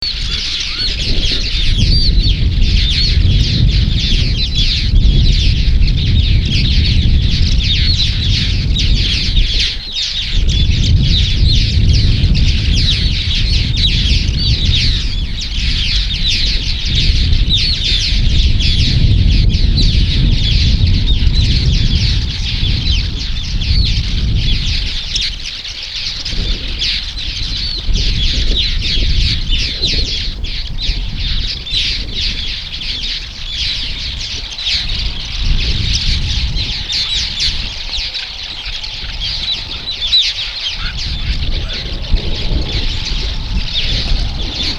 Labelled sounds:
South African Cliff Swallow (Petrochelidon spilodera)
- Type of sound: call
- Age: adult
- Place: Shoongezight Cliffswallow colony, Jagersfontein rd, BloemfonteinFree State, South Africa
- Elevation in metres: 1300
- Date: 2020-12-05 07:00